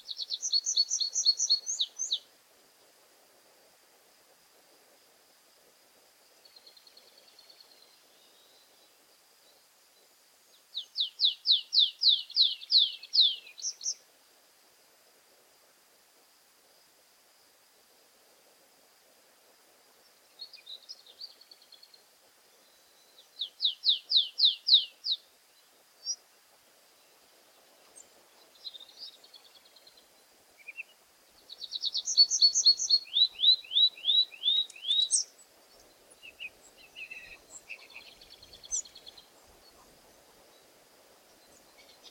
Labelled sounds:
Semicollared Flycatcher (Ficedula semitorquata)
- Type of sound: song